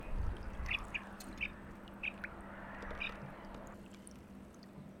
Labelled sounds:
Pectoral Sandpiper (Calidris melanotos)
- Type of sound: flight call
- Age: adult
- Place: Piedras Blancas, La Paz Department, Entre Ríos, Entre Rios, Argentina
- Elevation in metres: 20
- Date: 2022-02-23 19:00